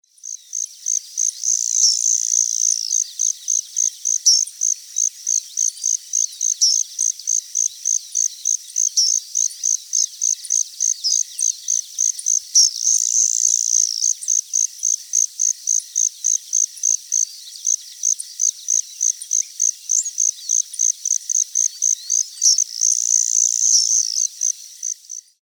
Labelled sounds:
Bay-capped Wren-Spinetail (Spartonoica maluroides)
- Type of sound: song
- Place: Tapalque, Buenos Aires, Argentina
- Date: 2004-01-01